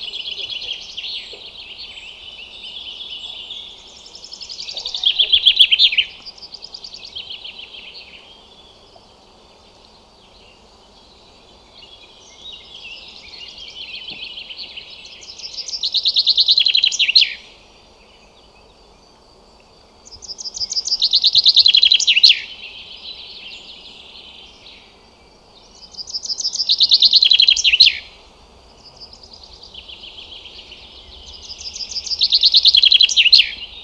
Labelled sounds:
Common Chaffinch (Fringilla coelebs)
- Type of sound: song